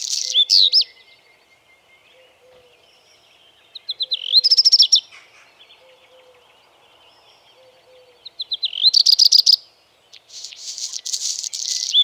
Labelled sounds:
Black Redstart (Phoenicurus ochruros)
- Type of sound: song